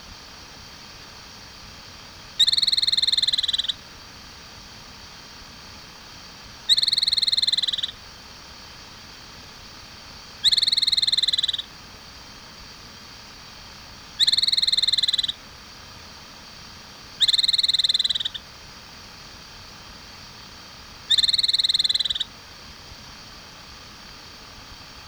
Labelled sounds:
Merida Tapaculo (Scytalopus meridanus)
- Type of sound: song